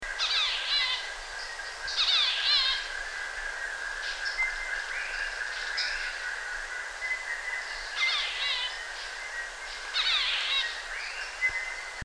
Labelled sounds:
Mountain Greenbul (Arizelocichla nigriceps)
- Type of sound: call
- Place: Sawmill track, West Usambaras, Lushoto, Tanga Region, Tanzania
- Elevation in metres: 1800
- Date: 1999-09-07 11:50
- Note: A mystery call for me for some time until James Bradley suggested "greenbul." Upon first scrutiny, using XC sources, I shortlisted this to either Shelley's, Mountain or perhaps Yellow-bellied, with the first two as most likely, but with no other recording coming close enough for confidence. I believe I am now confident to call this an MG, based on the evidence of Linda Macaulay's October 2002 recording ML137491 obtained really nearby, three years later. Thanks James!